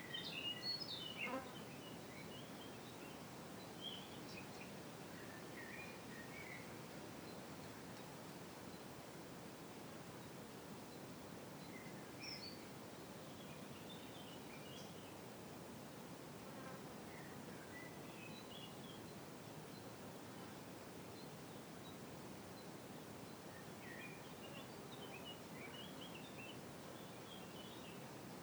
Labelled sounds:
Eurasian Blackcap (Sylvia atricapilla)